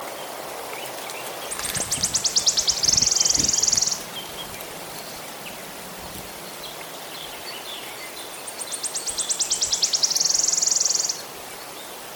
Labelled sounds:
Wood Warbler (Phylloscopus sibilatrix)
- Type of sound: song
- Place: Kuligow, Mazowieckie region, Poland
- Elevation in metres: 60
- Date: 2010-04-25
- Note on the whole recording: standard song, the longer songs are given in song flight between trees, the shorter ones when perched